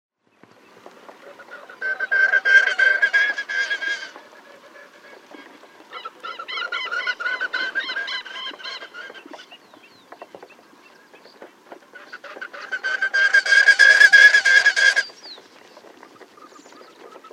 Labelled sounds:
Magellanic Snipe (Gallinago magellanica)
- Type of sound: winnowing
- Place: Puerto Natales area, XII Región, Chile
- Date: 2018-12-15 18:00
- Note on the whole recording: During display flight. Weather: heavily clouded with intermittent rain